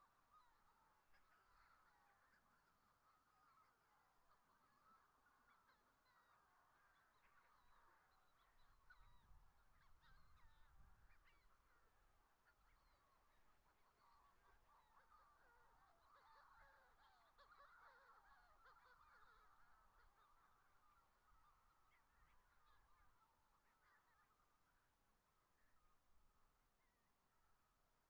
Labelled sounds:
Manx Shearwater (Puffinus puffinus)